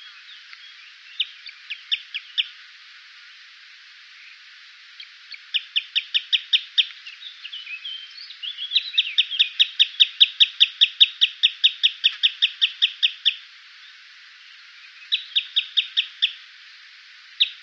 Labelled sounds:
Common Redshank (Tringa totanus)
- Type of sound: alarm call